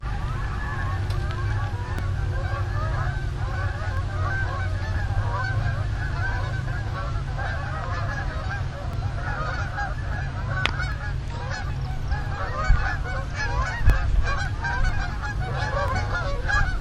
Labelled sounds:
Canada Goose (Branta canadensis)
- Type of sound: flight call
- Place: Croton Train Station, Croton, New York, United States
- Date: 2011-08-23 19:30
- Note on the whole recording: Flock of about 30 birds flying over